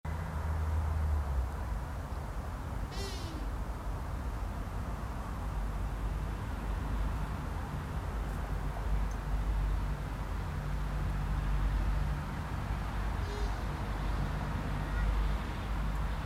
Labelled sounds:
Long-eared Owl (Asio otus)
- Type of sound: song
- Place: Abdulcemil Kırımoğlu Parkı (near Eskişehir), Tepebaşı, Eskişehir, Turkey
- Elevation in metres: 800
- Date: 2023-01-18 21:00